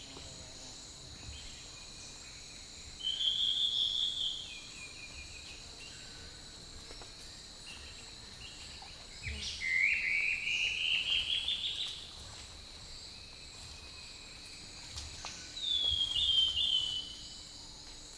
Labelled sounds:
Lawrence's Thrush (Turdus lawrencii)